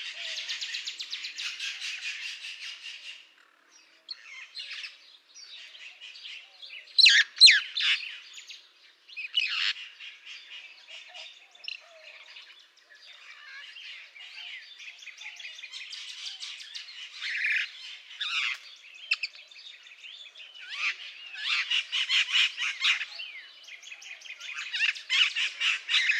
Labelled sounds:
White-fronted Amazon (Amazona albifrons)
- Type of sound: call